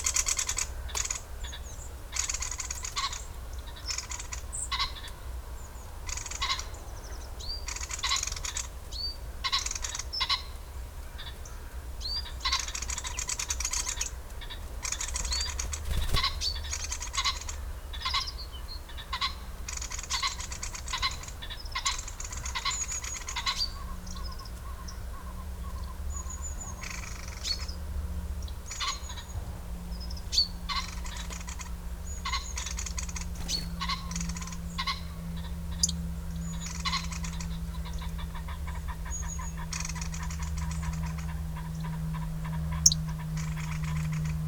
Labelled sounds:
Mistle Thrush (Turdus viscivorus)
- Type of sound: call